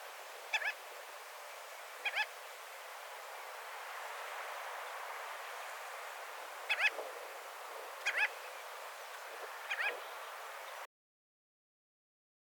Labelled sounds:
Gull-billed Tern (Gelochelidon nilotica)
- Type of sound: flight call
- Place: Fleury, Aude, Languedoc-Roussillon, France
- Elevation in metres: 0
- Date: 2015-05-24 08:00